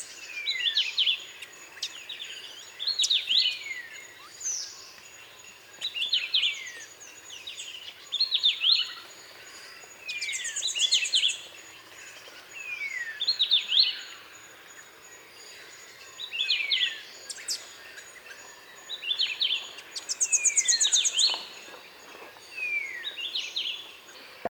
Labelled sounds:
Dusky-capped Greenlet (Pachysylvia hypoxantha)
- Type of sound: song